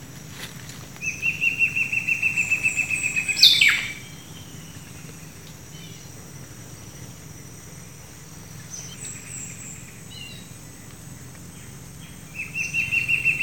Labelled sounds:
Black-tailed Antbird (Myrmoborus melanurus)
- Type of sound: song
- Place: Laguna El Correo, Colombia
- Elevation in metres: 80
- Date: 2021-07-08 09:00